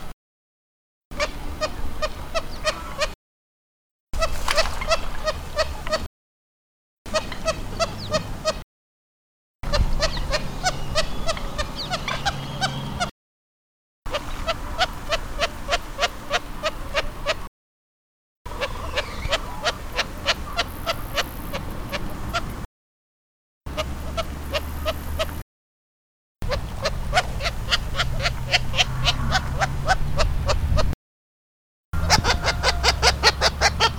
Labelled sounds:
Wattled Jacana (Jacana jacana)
- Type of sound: call